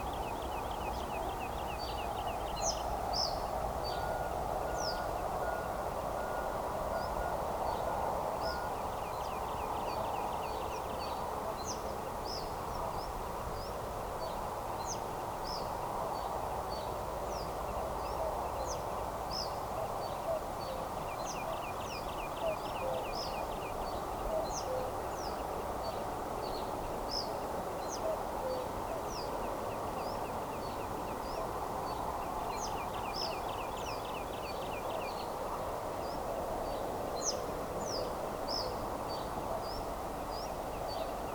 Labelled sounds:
Common Reed Bunting (Emberiza schoeniclus)
- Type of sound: song